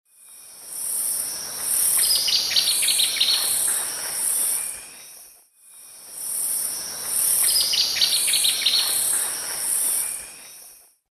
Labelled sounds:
Sulphury Flycatcher (Tyrannopsis sulphurea)
- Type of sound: call, calls
- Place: Sucumbíos: 'La Selva Jungle Lodge', n bank Río Napo, Ecuador
- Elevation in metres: 220